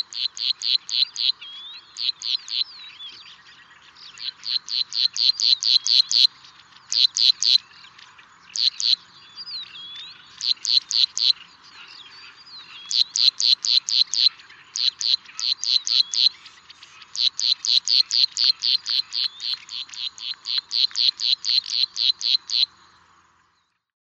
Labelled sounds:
Black-chested Prinia (Prinia flavicans)